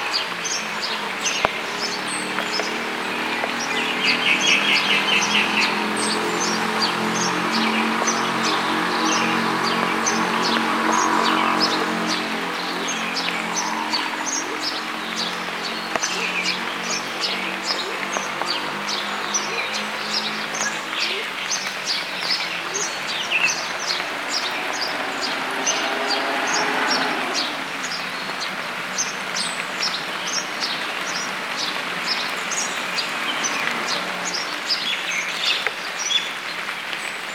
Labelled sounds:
House Sparrow (Passer domesticus)